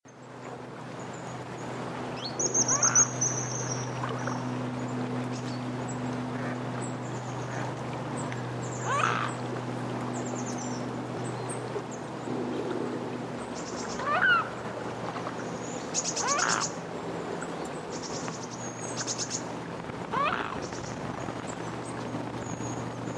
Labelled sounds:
Mute Swan (Cygnus olor)
- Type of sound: call
- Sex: male
- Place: Eriskircher Ried Friedrichshafen, Germany
- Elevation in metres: 400
- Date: 2014-09-14 10:30